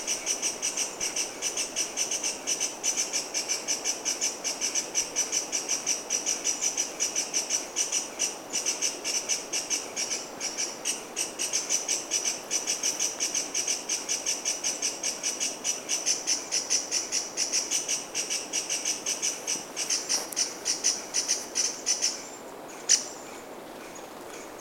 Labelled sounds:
Beautiful Sibia (Heterophasia pulchella)
- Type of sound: call
- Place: Lower Mandala road, Arrunachal Pradesh, India
- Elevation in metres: 2400
- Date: 2017-02-27 15:00
- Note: Two birds along lower part of road